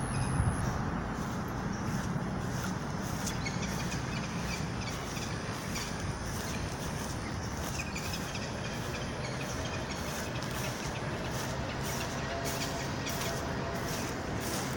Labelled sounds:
Peregrine Falcon (Falco peregrinus)
- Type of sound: song